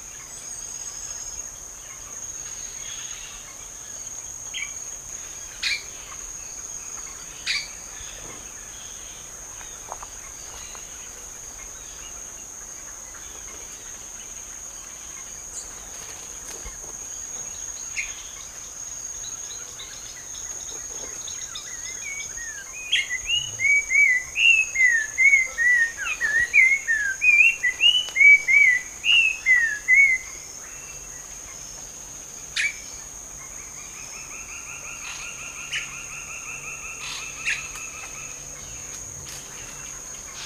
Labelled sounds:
Spot-breasted Oriole (Icterus pectoralis)